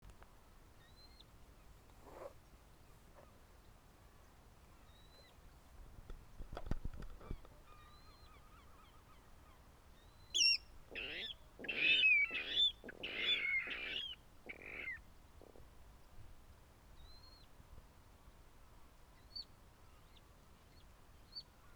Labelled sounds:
Water Rail (Rallus aquaticus)
- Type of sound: begging call, call
- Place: Aberdeen, Aberdeen City, Scotland, United Kingdom
- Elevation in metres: 5
- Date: 2015-08-22 15:00